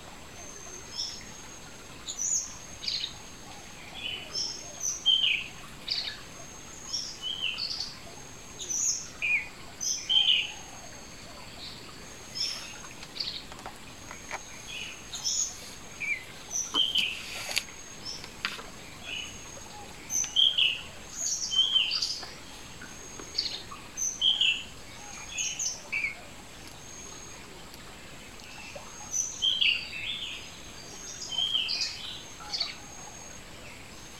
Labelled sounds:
Hainan Blue Flycatcher (Cyornis hainanus)
- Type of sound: song